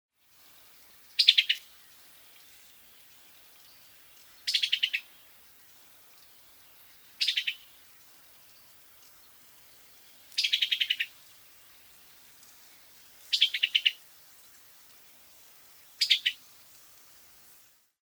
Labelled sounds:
Summer Tanager (Piranga rubra)
- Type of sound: call
- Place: Bird and Butterfly Garden, Tijuana River Valley Regional Park, San Diego Co, California, United States
- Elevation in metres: 10
- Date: 2022-01-20 06:43